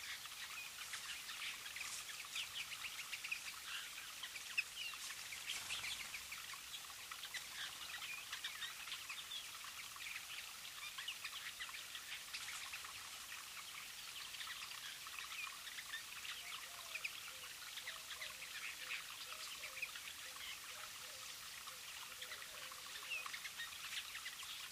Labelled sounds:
Common Linnet (Linaria cannabina)